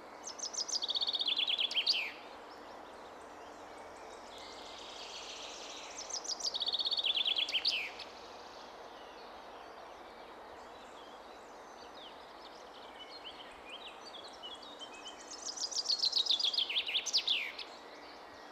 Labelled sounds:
Common Chaffinch (Fringilla coelebs)